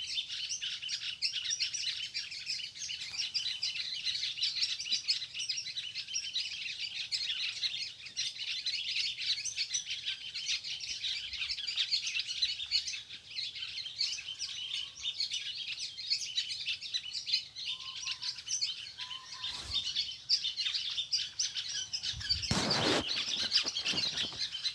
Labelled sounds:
Bar-breasted Honeyeater (Ramsayornis fasciatus)
- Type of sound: song